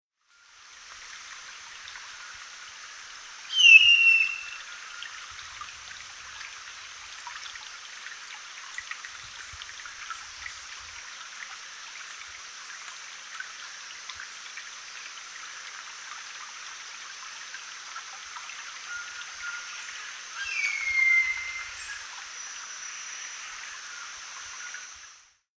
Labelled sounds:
Slate-colored Hawk (Buteogallus schistaceus)
- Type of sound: call
- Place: Reserva Natural Palmarí, Río Javarí, Amazonas, Brazil
- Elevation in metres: 50
- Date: 2010-08-05 16:00
- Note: ID certainty 90%. Heard from within the forest, no bird seen